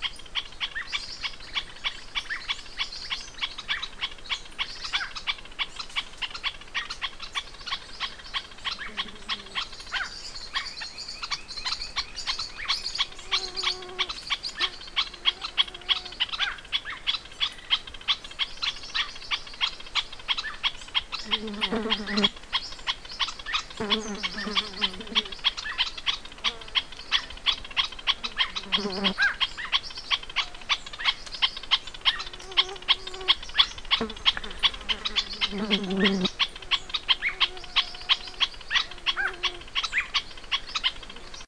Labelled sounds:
Bahia Spinetail (Synallaxis cinerea)
- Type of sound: call